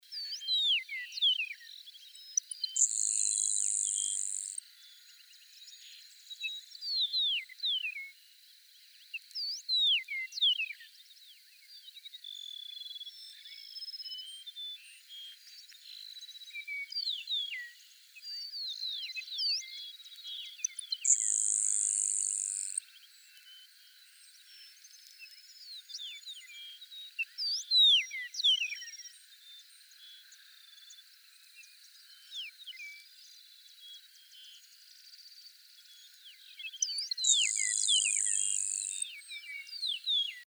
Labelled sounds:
Grasshopper Sparrow (Ammodramus savannarum)
- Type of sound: song
- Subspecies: ammolegus
- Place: Las Cienegas National Conservation Area, Arizona, United States
- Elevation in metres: 1400
- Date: 2011-08-19 06:44
- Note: Individual No 3